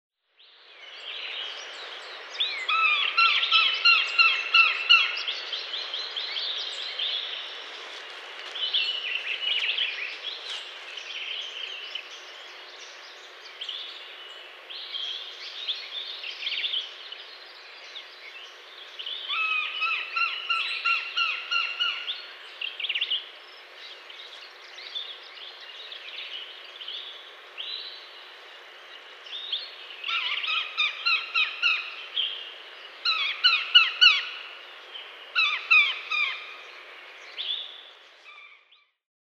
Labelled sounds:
Black Sparrowhawk (Accipiter melanoleucus)
- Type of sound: call
- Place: Grootvaderbosch Nature reserve, Western Cape, South Africa
- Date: 2017-09-28 09:00